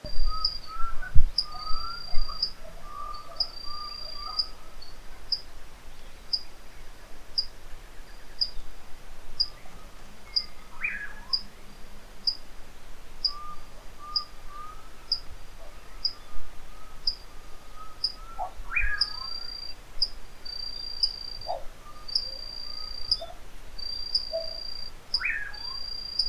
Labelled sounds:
Scissor-tailed Nightjar (Hydropsalis torquata)
- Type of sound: song
- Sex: male
- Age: adult
- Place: Santa Rita do Novo Destino, Goiás, Chácara Jayrson, Brazil
- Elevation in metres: 500
- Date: 2021-09-10 5:39